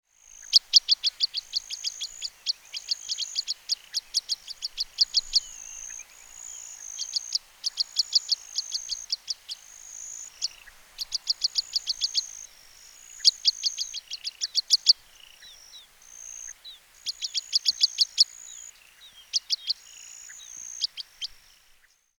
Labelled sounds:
Stout Cisticola (Cisticola robustus)
- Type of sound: call
- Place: Mutinondo Wilderness area, Northern Province, Zambia
- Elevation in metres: 1500
- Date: 2020-10-25